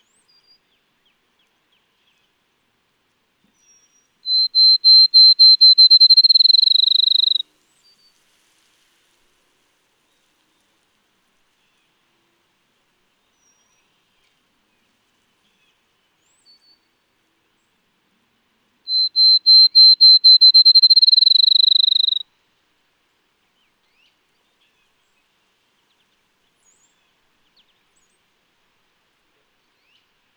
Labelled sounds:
Field Sparrow (Spizella pusilla)
- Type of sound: song